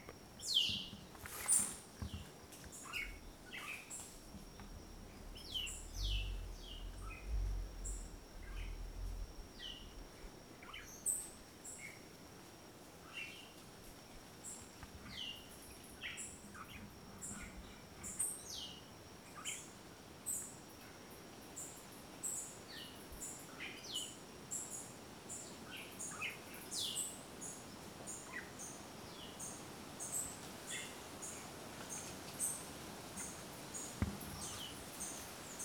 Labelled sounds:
Pearly-eyed Thrasher (Margarops fuscatus)
- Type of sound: song
- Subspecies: fuscatus
- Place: Saba, Netherlands
- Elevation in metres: 380
- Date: 2013-02-28 08:30
- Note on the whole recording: Same as XC215671 but slightly after, closer. Up to 2 others singing in background